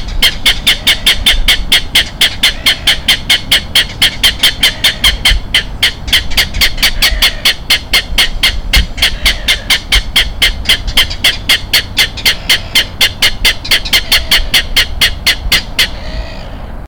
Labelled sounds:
Mangrove Rail (Rallus longirostris)